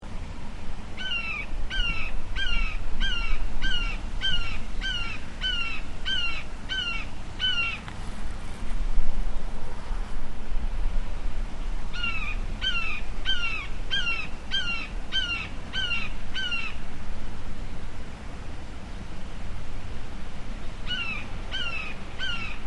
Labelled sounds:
Red-shouldered Hawk (Buteo lineatus)
- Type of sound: song
- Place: UC Davis Ecological Study Area, Yolo Cty, California, United States
- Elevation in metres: 22
- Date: 2012-06-23 12:40
- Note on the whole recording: same individual as in XC105722, same session but different vocalization type, level of agitation perhaps?